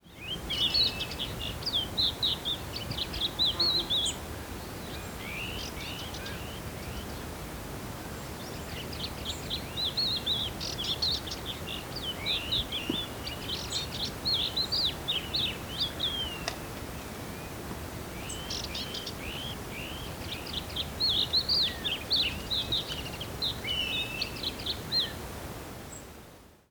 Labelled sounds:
Crested Lark (Galerida cristata)
- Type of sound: flight call
- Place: PN Ria Formosa, Lacém, Tavira, Faro, Portugal
- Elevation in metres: 0
- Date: 2021-10-16 09:59